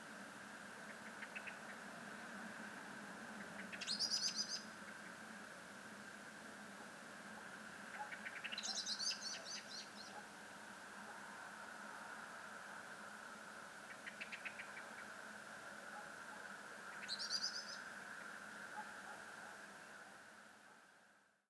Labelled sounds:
Common Blackbird (Turdus merula)
- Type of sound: call